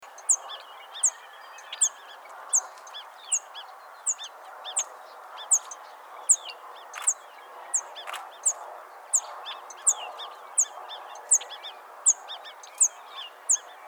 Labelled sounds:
Striped Sparrow (Oriturus superciliosus)
- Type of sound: call
- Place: Laguna Chiconahuapan, Mexico
- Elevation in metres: 2600
- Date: 2015-03-15 08:06
- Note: Probably same bird as XC255730